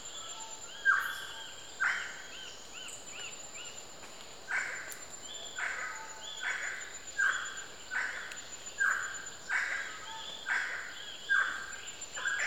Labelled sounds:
Helmeted Friarbird (Philemon buceroides)
- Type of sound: call